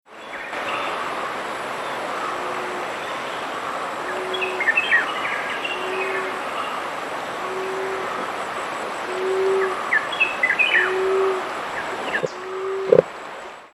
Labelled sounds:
Common Emerald Dove (Chalcophaps indica)
- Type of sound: song
- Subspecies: indica
- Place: India Pothumedu, Munnar, Kerala, India
- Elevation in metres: 1500